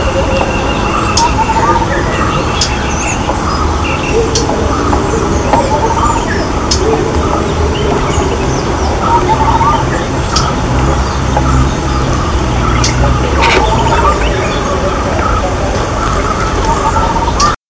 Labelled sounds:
Indian Scimitar Babbler (Pomatorhinus horsfieldii)
- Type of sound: call
- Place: Manipal, India
- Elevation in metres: 100
- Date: 2013-02-07 08:00